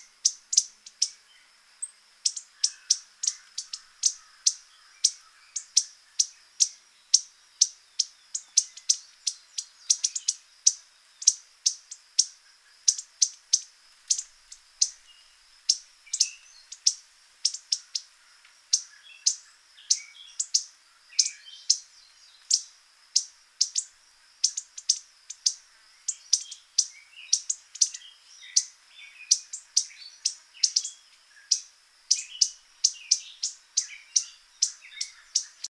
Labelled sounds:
Indigo Bunting (Passerina cyanea)
- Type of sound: alarm call